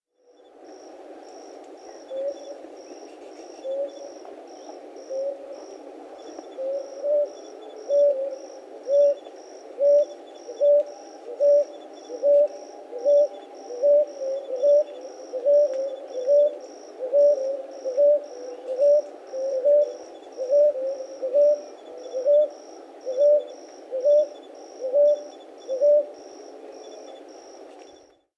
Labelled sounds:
Ruddy Ground Dove (Columbina talpacoti)
- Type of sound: song
- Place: Morro de Calzada, San Martín, Peru
- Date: 2008-01-01 06:45
- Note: ID certainty 100%. (Archiv. tape 524 side A track 80 seq. A)